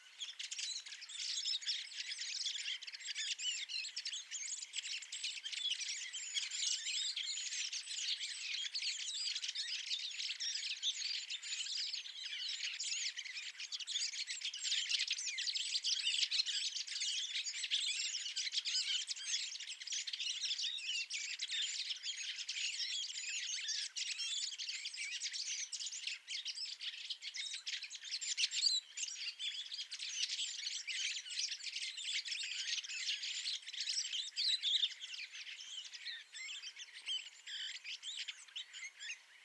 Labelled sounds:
Redwing (Turdus iliacus)
- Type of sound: call, song
- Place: Freneuse, Yvelines, Île-de-France, France
- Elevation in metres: 10
- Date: 2018-11-24 16:00